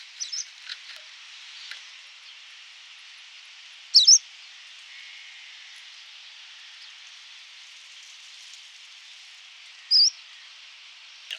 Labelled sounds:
Hume's Leaf Warbler (Phylloscopus humei)
- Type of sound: call
- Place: HaArava Region (near Eilat), Be'er Sheva, South District, Israel
- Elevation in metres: 110
- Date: 2019-03-29 09:00
- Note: This is the same bird that was identified as a yellow-browed warbler (Phylloscopus inornatus) by many observers but the call clearly identify it as a humes (Phylloscopus humei)